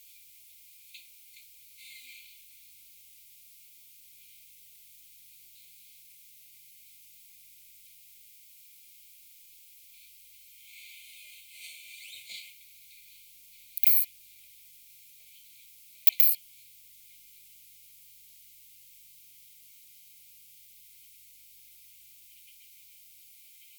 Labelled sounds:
Cyprian Plump Bush-cricket (Isophya mavromoustakisi)
- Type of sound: calling song